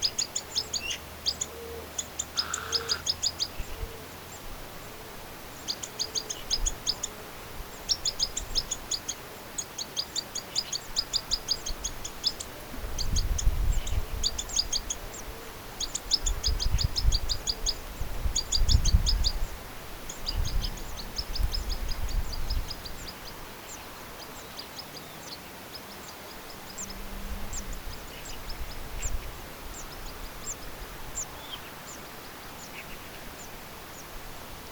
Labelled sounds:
Zitting Cisticola (Cisticola juncidis)
- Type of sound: alarm call